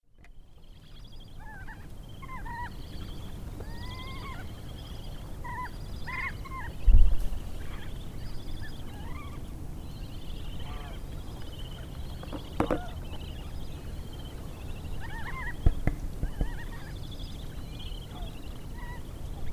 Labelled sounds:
Crab-plover (Dromas ardeola)
- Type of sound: begging call, call
- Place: Khorr al Beida, Umm Al Quwain, United Arab Emirates
- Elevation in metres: 0
- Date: 2014-11-07 16:30
- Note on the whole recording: Eighty birds had just departed their roosting site following a very high tide and settled on the newly exposed mud flats, waiting for the tide to drop a little further before they could begin feeding. A good proportion of the flock were juveniles and these called incessantly, as they stood in close proximity to their parent